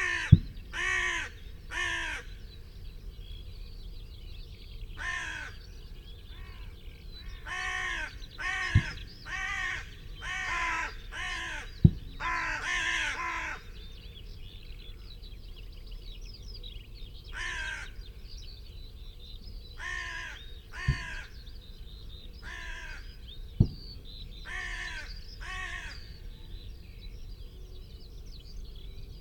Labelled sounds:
Carrion Crow (Corvus corone)